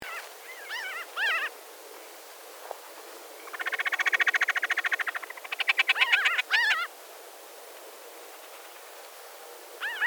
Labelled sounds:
Pinyon Jay (Gymnorhinus cyanocephalus)
- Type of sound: call
- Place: Paradox Valley, Montrose Co., Colorado, United States
- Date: 2008-04-12 10:00
- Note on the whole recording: calls from a large flock of birds which were mostly feeding on the ground silently, but gave these calls upon being flushed up into a tree. At least three call types in this cut, including rattle calls that are apparently given only by the females in alarm